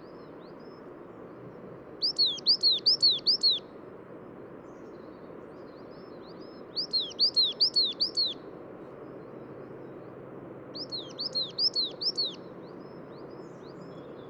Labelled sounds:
Coal Tit (Periparus ater)
- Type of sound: song